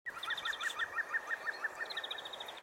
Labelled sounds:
European Green Woodpecker (Picus viridis)
- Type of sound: flight call
- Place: Handschuhsheimer Feld, (near Heidelberg), Baden-Württemberg, Germany
- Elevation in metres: 110
- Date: 2021-03-25 1:25